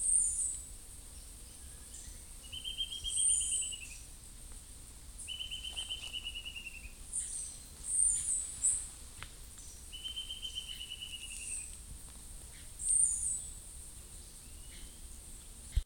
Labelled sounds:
Rufous-backed Antvireo (Dysithamnus xanthopterus)
- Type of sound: song